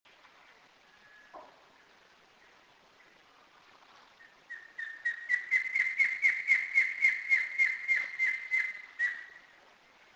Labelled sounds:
Buff-throated Woodcreeper (Xiphorhynchus guttatus)
- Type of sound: call
- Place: Chalalan Lodge, Madidi National Park, La Paz, Bolivia
- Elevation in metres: 370
- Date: 2010-08-04 08:00